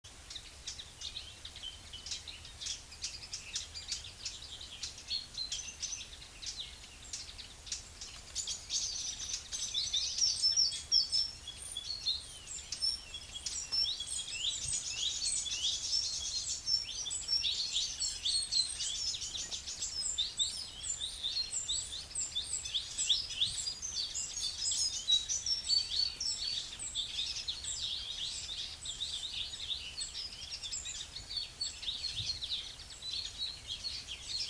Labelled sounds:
Great Tit (Parus major)
- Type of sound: call
- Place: arroyo algarbe, hinojos, huelva, andalucía, Spain
- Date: 2016-01-14